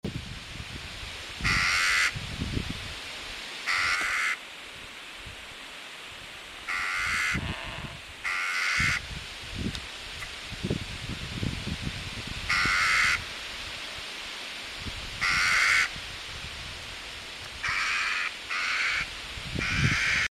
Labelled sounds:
Western Jackdaw (Coloeus monedula)
- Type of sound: call
- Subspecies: spermologus
- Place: Toky, Pidvolochys'kyi district, Ternopil's'ka oblast, Ukraine
- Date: 2015-06-09